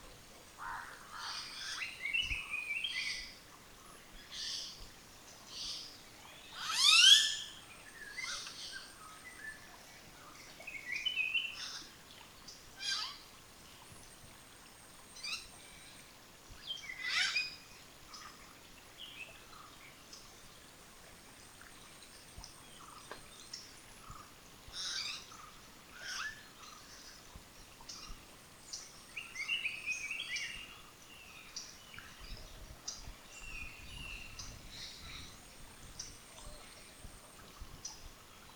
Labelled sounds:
Southern Hill Myna (Gracula indica)
- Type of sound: call